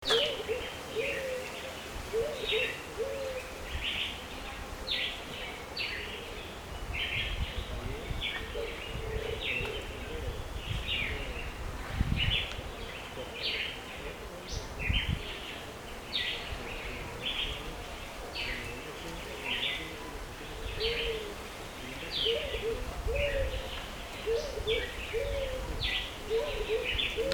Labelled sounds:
White-crowned Pigeon (Patagioenas leucocephala)
- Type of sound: song
- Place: Cayo Menor, Estación Científica, Cayos Cochinos, Honduras
- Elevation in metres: 20
- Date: 2016-07-16 10:30